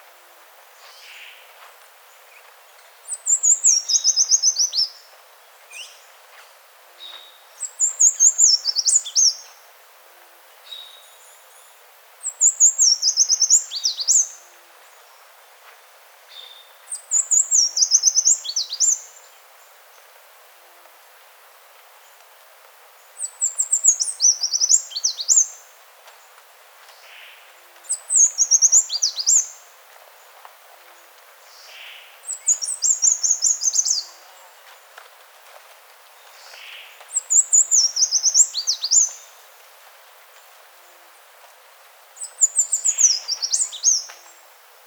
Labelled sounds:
Choco Vireo (Vireo masteri)
- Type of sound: song